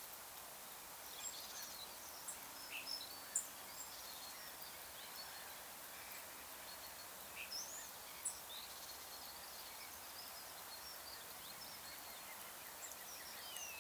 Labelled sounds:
Song Thrush (Turdus philomelos)